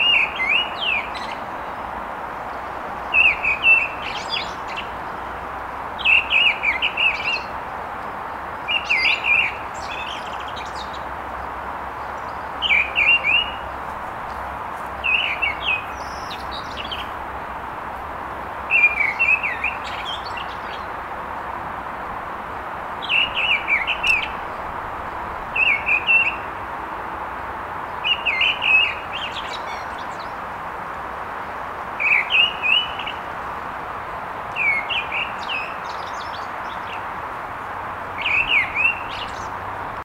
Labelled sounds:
Mistle Thrush (Turdus viscivorus)
- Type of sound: song